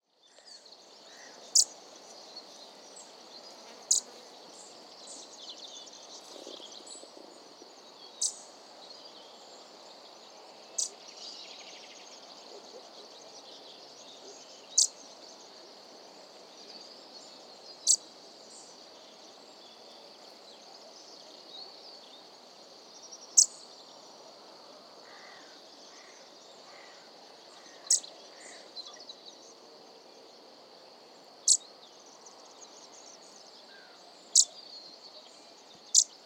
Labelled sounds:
European Robin (Erithacus rubecula)
- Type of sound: call
- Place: Sisalde, Ames, A Coruña, Galicia, Spain
- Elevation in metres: 30
- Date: 2023-10-05 17:30